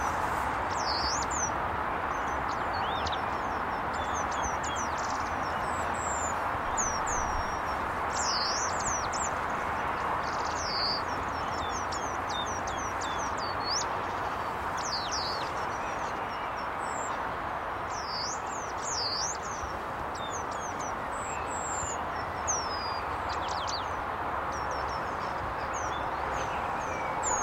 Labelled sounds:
Eurasian Penduline Tit (Remiz pendulinus)
- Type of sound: song
- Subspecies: caspius
- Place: Gent, Oost-Vlaanderen, Vlaams Gewest, Belgium
- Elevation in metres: 0
- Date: 2015-04-03 13:30